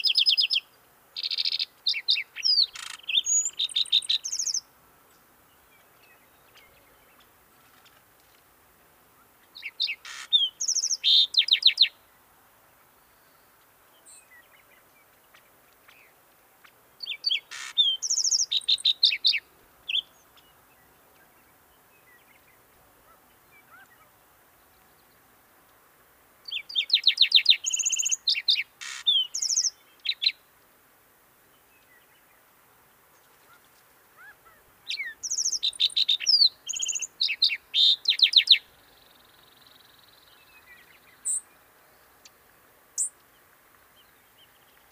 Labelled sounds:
Lark Sparrow (Chondestes grammacus)
- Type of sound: song